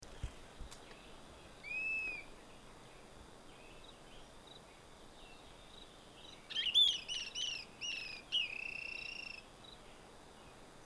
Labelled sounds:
Dusky-capped Flycatcher (Myiarchus tuberculifer)
- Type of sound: call
- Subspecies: olivascens
- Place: Rucker Canyon, Chiricahua Mountains, United States
- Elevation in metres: 1700
- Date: 2008-06-18
- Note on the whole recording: at "dawn"; regular calls, whit calls, interaction calls, song phrases